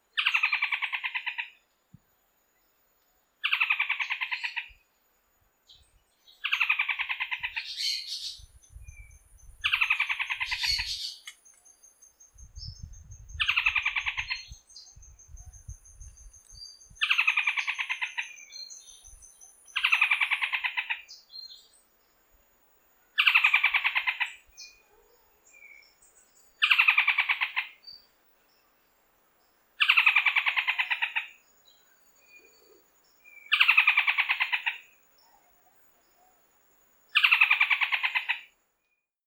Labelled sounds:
Chiriqui Foliage-gleaner (Automolus exsertus)
- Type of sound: song